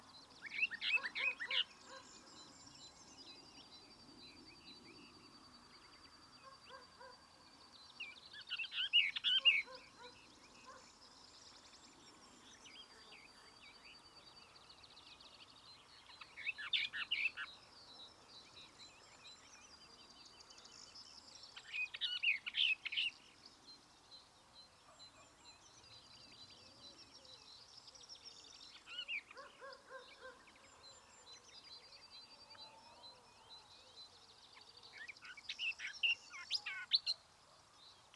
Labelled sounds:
Western Orphean Warbler (Curruca hortensis)
- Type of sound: song
- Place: La Puebla de Castro, Huesca, Aragón, Spain
- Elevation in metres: 650
- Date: 2017-04-15 09:30